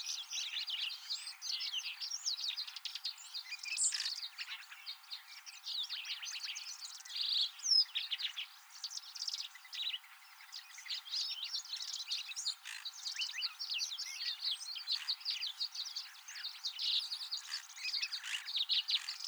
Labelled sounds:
Lark Sparrow (Chondestes grammacus)
- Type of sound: song